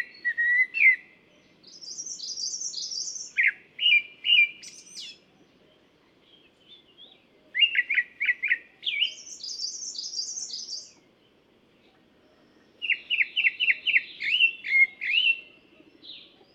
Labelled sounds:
Black-breasted Thrush (Turdus dissimilis)
- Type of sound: song